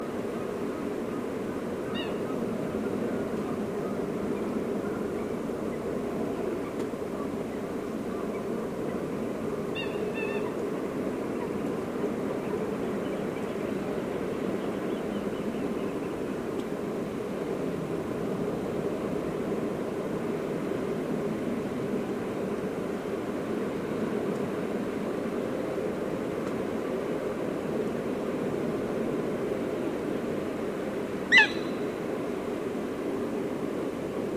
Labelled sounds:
Eurasian Coot (Fulica atra)
- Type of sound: call, flight call, nocturnal flight call
- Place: Driel, Overbetuwe, Gelderland, Netherlands
- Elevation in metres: 10
- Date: 2018-03-23 02:50